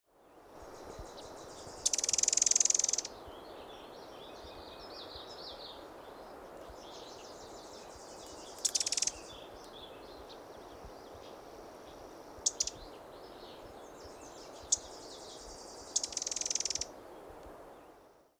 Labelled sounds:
Common Yellowthroat (Geothlypis trichas)
- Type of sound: alarm call
- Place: Canoe Reach, Kinbasket Lake, British Columbia, Canada
- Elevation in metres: 750
- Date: 2014-06-04 07:00
- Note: The rattle call